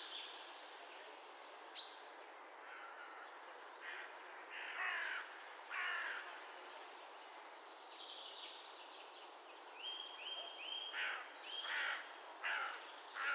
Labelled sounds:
Short-toed Treecreeper (Certhia brachydactyla)